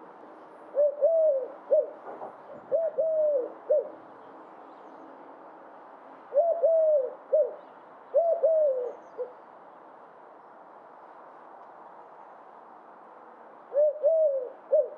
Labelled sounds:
Eurasian Collared Dove (Streptopelia decaocto)